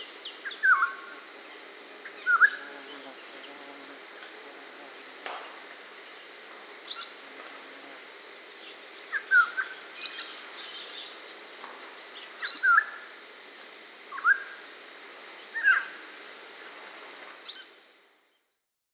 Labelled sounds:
Hornbill Friarbird (Philemon yorki)
- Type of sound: call